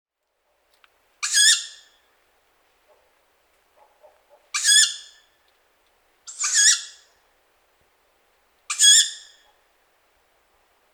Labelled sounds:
Tawny Owl (Strix aluco)
- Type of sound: alarm call, begging call
- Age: juvenile
- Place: Działdowo (near Księży Dwór), działdowski, warmińsko-mazurskie, Poland
- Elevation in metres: 150
- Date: 2015-07-02 23:30